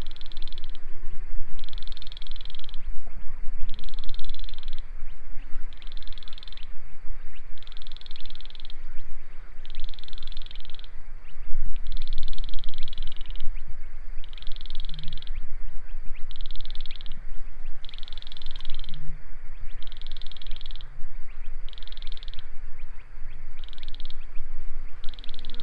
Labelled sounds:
Baillon's Crake (Zapornia pusilla)
- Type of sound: song